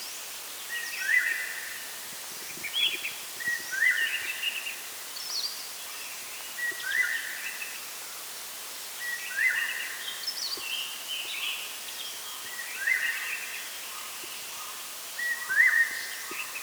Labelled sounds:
Large Hawk-Cuckoo (Hierococcyx sparverioides)
- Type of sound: song
- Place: Ban Luang, Chom Thong District, Chiang Mai, Thailand
- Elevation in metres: 1600
- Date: 1986-01-27 10:20